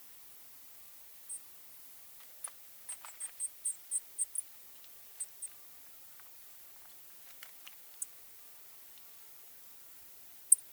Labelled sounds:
Black-chinned Sparrow (Spizella atrogularis)
- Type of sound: call